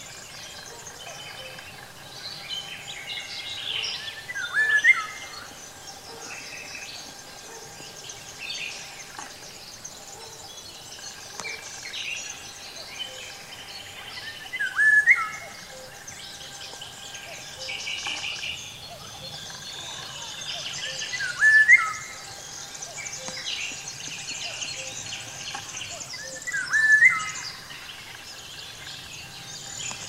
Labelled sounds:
Eurasian Golden Oriole (Oriolus oriolus)
- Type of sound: song